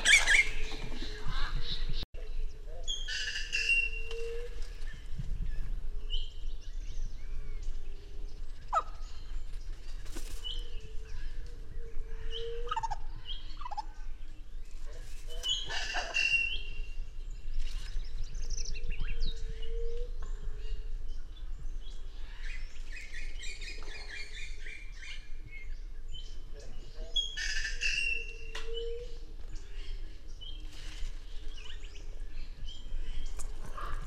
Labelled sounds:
Mexican Cacique (Cassiculus melanicterus)